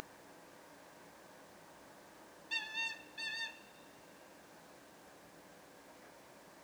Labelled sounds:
Eurasian Coot (Fulica atra)
- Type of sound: call, flight call, nocturnal flight call
- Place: Résidence Bichat (near Châlons-en-Champagne), Marne, Grand Est, France
- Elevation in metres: 90
- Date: 2024-03-20 23:30